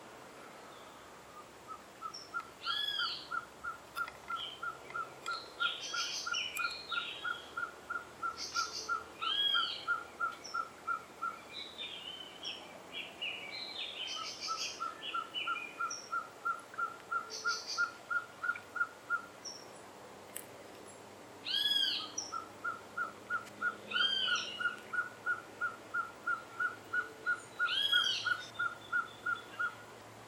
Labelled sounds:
Ferruginous Pygmy Owl (Glaucidium brasilianum)
- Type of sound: song
- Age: adult
- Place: Cristianópolis, Fazenda Marco Polo - Goiás, Brazil
- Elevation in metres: 800
- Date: 2022-07-09 7:55